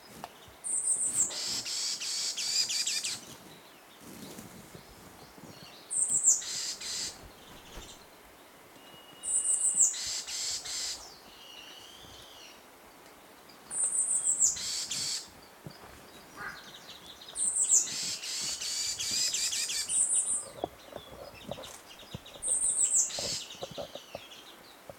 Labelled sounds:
Iriomote Tit (Sittiparus olivaceus)
- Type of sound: call